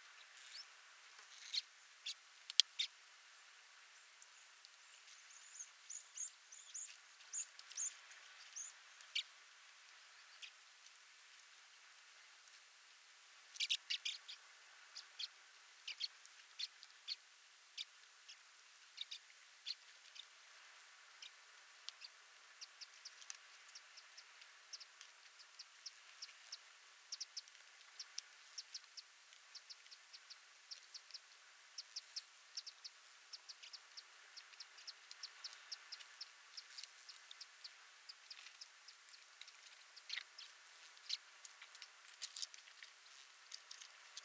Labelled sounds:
European Rock Pipit (Anthus petrosus)